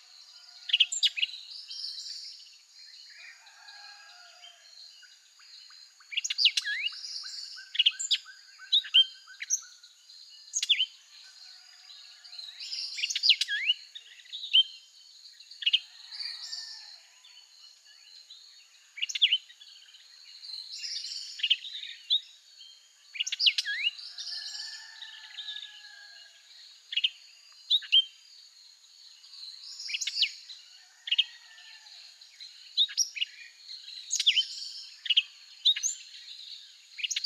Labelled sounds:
Hooded Oriole (Icterus cucullatus)
- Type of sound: dawn song